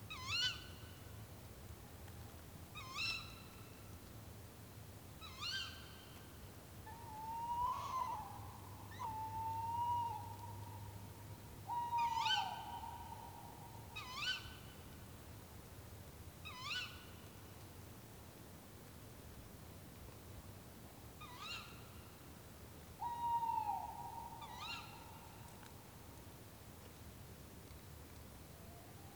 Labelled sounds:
Tawny Owl (Strix aluco)